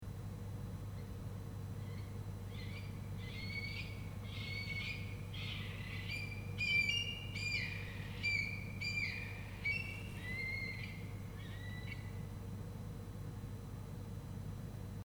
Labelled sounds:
Eurasian Stone-curlew (Burhinus oedicnemus)
- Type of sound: flight call, nocturnal flight call
- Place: Montpellier, Hérault, Occitanie, France
- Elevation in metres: 40
- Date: 2020-03-25 02:45